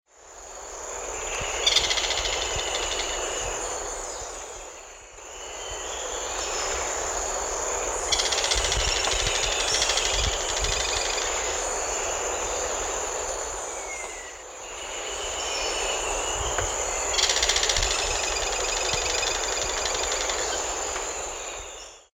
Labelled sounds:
Stripe-billed Aracari (Pteroglossus sanguineus)
- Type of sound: call, calls
- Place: Esmeraldas: Playa de Oro, village and vicinity, Río Santiago, Ecuador
- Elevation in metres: 70